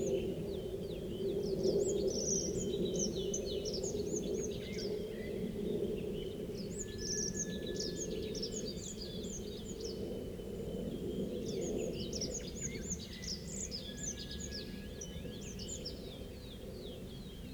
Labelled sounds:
Olive-backed Pipit (Anthus hodgsoni)
- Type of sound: song